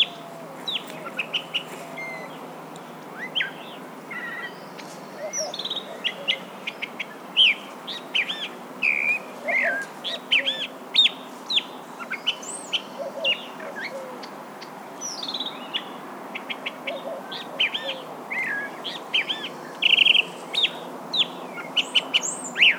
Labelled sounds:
Ocellated Thrasher (Toxostoma ocellatum)
- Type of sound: song